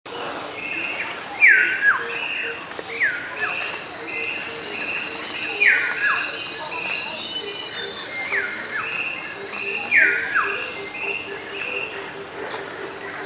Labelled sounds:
Black-winged Oriole (Oriolus nigripennis)
- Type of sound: song
- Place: Obudu Cattle Ranch Nature Reserve, Cross River., Nigeria
- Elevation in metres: 1600
- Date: 2015-04-11 09:00